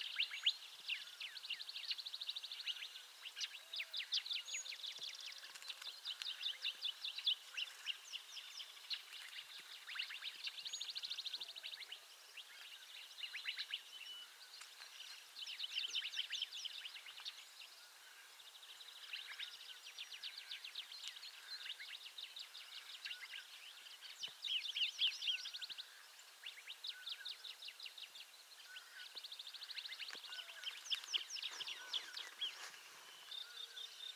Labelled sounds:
Curve-billed Thrasher (Toxostoma curvirostre)
- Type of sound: call